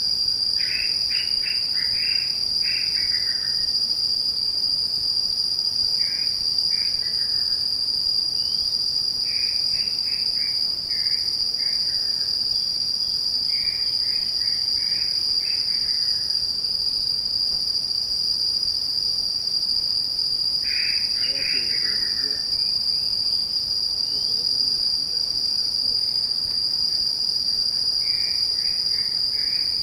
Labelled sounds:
Tataupa Tinamou (Crypturellus tataupa)